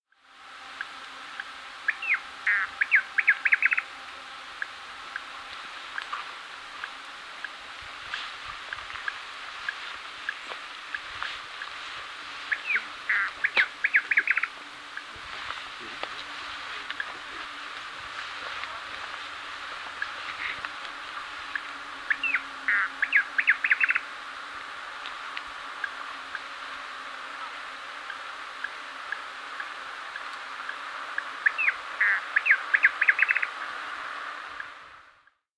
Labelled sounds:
Many-colored Rush Tyrant (Tachuris rubrigastra)
- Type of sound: song
- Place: Huacarpay lake, Cuzco, Peru
- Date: 2009-07-18 08:30
- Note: ID certainty 100%. (Archiv. tape 541 side A track 10 seq. A)